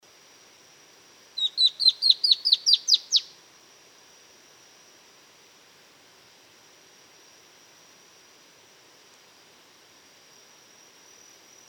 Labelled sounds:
Black-throated Antbird (Myrmophylax atrothorax)
- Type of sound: song
- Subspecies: melanura
- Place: Vila Bela da Santíssima Trindade, MG. Parque Estadual Serra de Ricardo Franco, Brazil
- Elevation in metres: 240
- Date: 2003-03-24 06:34